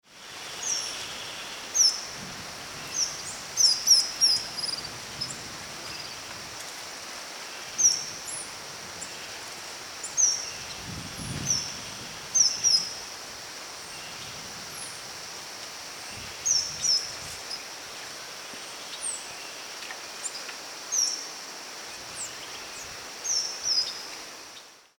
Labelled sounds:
Blue-backed Tanager (Cyanicterus cyanicterus)
- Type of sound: call
- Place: Régina, Montagne tortue, French Guiana
- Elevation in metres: 60
- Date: 2010-09-15